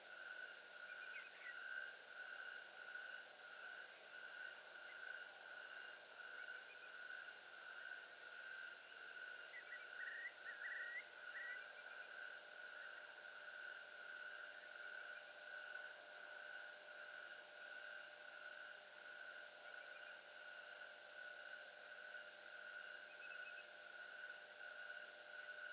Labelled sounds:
Eurasian Whimbrel (Numenius phaeopus)